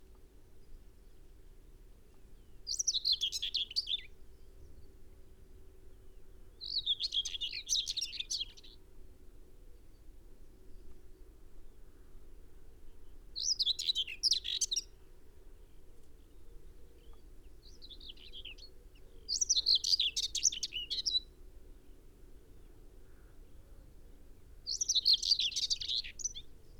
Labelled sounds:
Common Whitethroat (Curruca communis)
- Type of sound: song
- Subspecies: communis
- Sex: male
- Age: adult
- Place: Ryedale District, (near West Lutton), North Yorkshire, England, United Kingdom
- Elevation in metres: 90
- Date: 2020-07-21 06:36